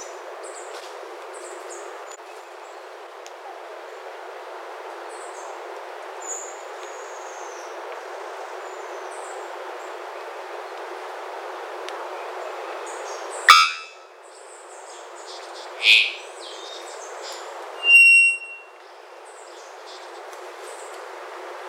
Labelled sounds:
Three-wattled Bellbird (Procnias tricarunculatus)
- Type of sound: song